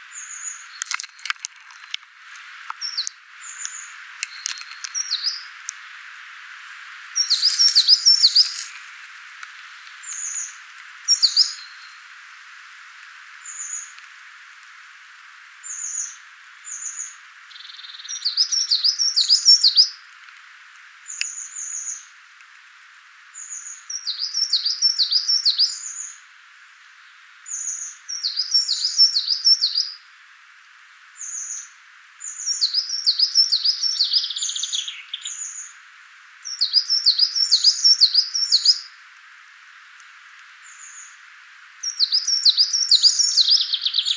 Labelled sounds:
Coal Tit (Periparus ater)